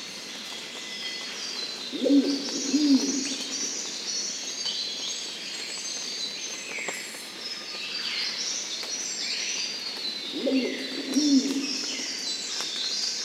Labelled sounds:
Wompoo Fruit Dove (Ptilinopus magnificus)
- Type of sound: song